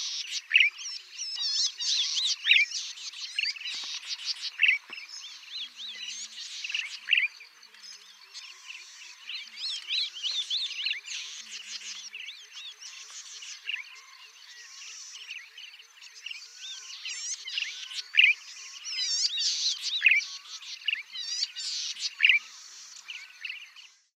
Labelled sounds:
Golden-headed Cisticola (Cisticola exilis)